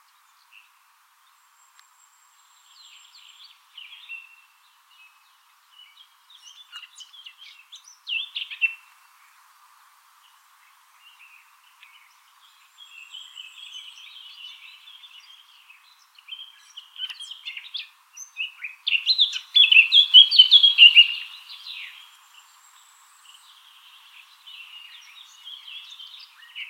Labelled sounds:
Eurasian Blackcap (Sylvia atricapilla)
- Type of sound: song